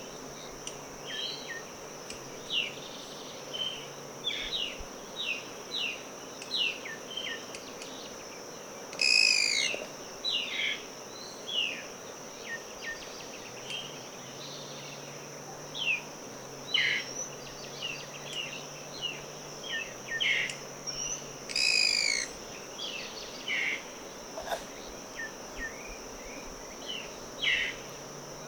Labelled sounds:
Pale-eyed Pygmy Tyrant (Atalotriccus pilaris)
- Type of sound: song